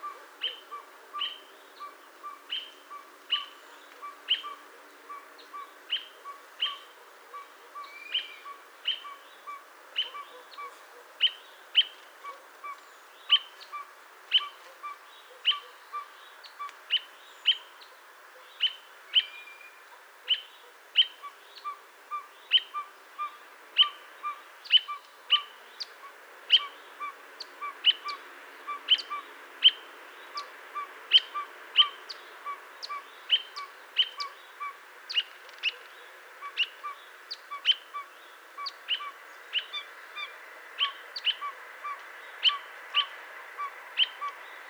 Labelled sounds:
Mountain Pygmy Owl (Glaucidium gnoma)
- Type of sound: call